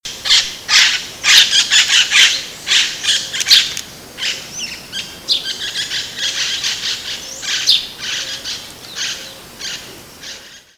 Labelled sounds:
Scaly-headed Parrot (Pionus maximiliani)
- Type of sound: call
- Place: Bairro do Guaraú, Peruíbe, São Paulo State, Brazil
- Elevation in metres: 5
- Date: 2012-10-19 11:00
- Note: Five individuals flying over us